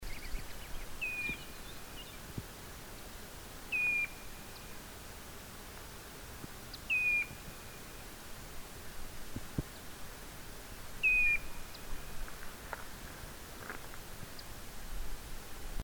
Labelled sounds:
Tawny Antpitta (Grallaria quitensis)
- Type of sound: song
- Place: Páramo de Siscunsí, Sogamoso, Boyacá, Colombia
- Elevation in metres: 3800
- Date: 2017-01-05 07:21